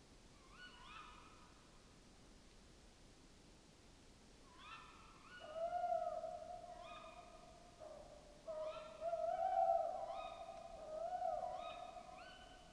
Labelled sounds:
Tawny Owl (Strix aluco)
- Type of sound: song